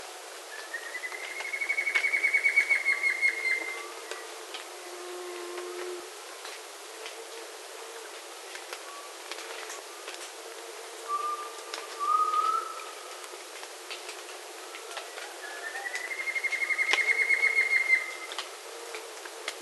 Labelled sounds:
Straight-billed Woodcreeper (Dendroplex picus)
- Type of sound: song
- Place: ribeirão chiqueirão, Rosário Oeste, Mato Grosso, Brazil
- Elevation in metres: 220
- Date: 2013-06-30 06:00